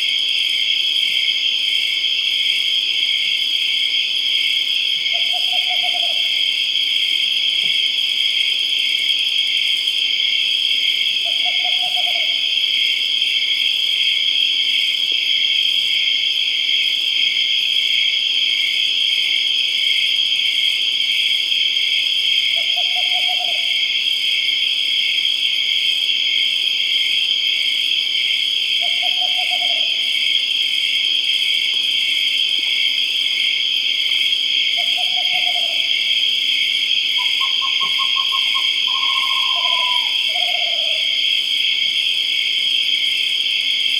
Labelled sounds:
Western Screech Owl (Megascops kennicottii)
- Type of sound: song